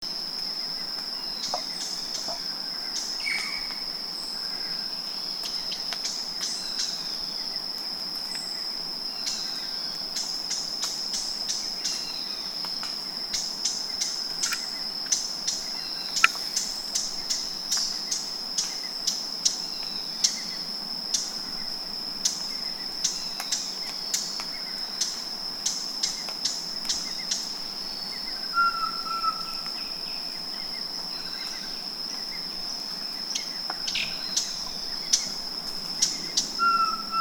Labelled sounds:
Trilling Gnatwren (Ramphocaenus melanurus)
- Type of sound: call
- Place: Santa Cruz Cabrália, Bahia, Brazil
- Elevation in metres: 130
- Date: 2014-05-31 06:30